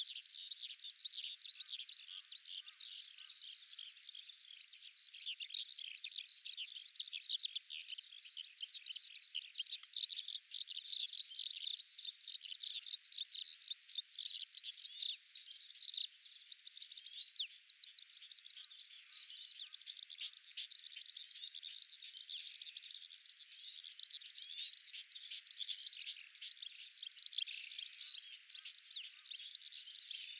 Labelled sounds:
Eurasian Skylark (Alauda arvensis)
- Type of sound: song